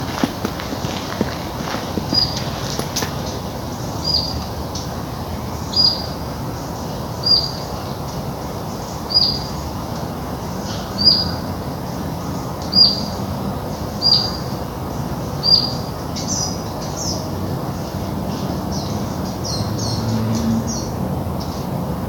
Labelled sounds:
Collared Flycatcher (Ficedula albicollis)